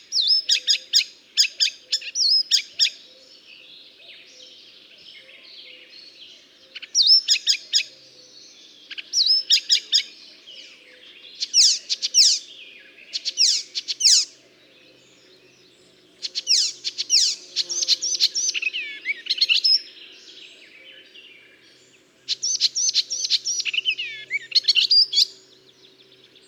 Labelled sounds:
Icterine Warbler (Hippolais icterina)
- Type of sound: song